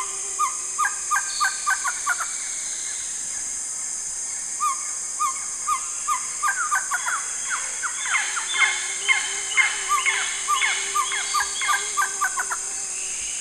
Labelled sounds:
Blackish-grey Antshrike (Thamnophilus nigrocinereus)
- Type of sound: song